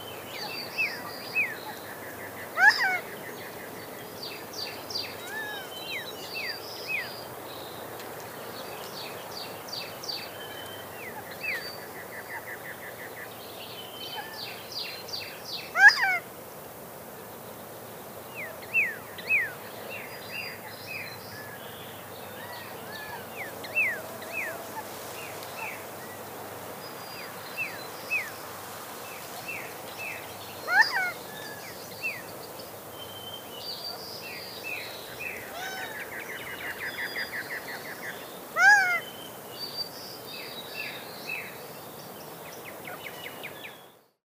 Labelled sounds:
Gambel's Quail (Callipepla gambelii)
- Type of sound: song